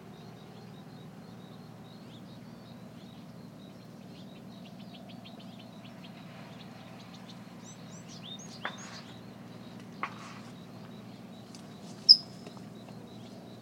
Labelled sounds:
California Towhee (Melozone crissalis)
- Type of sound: call